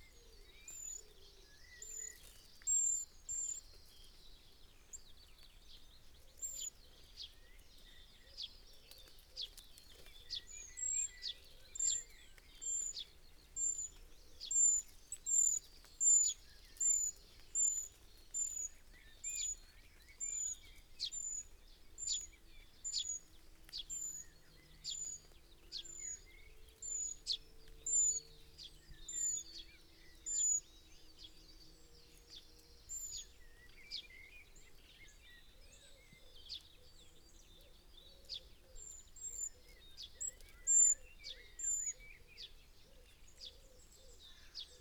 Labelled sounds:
Eurasian Treecreeper (Certhia familiaris)
- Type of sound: call